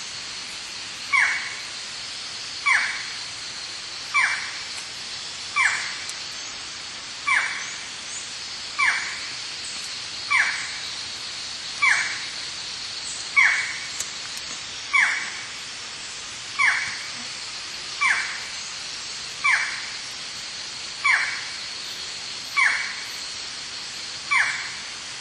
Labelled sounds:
Barred Forest Falcon (Micrastur ruficollis)
- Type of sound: call